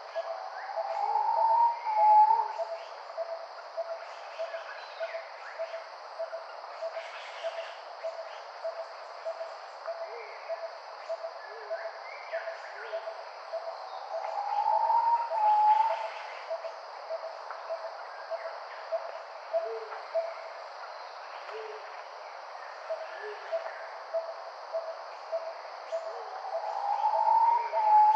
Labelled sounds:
Philippine Pitta (Erythropitta erythrogaster)
- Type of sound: song